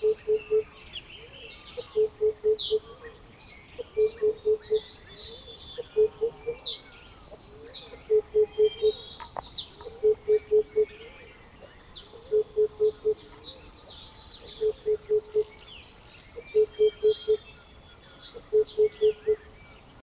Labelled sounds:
Himalayan Cuckoo (Cuculus saturatus)